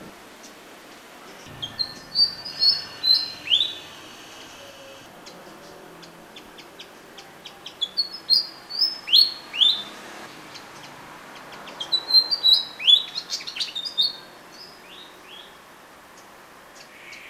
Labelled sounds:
Malaysian Pied Fantail (Rhipidura javanica)
- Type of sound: call, song
- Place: Kecamatan Kebayoran Baru (near South Jakarta), Kota Jakarta Selatan, Daerah Khusus Ibukota Jakarta, Indonesia
- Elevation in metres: 20
- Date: 2001-09-01 17:45